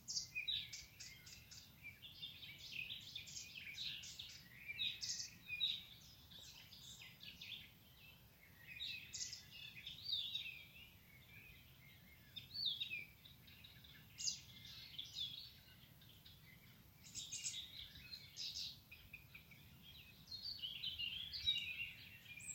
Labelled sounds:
Blyth's Reed Warbler (Acrocephalus dumetorum)
- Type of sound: song